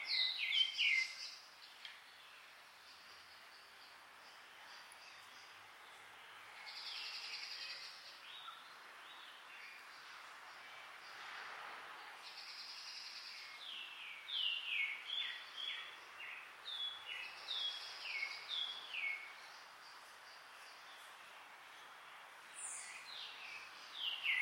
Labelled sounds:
Abyssinian Thrush (Turdus abyssinicus)